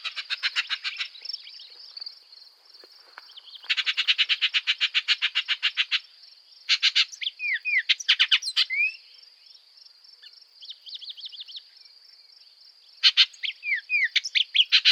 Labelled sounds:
Bullock's Oriole (Icterus bullockii)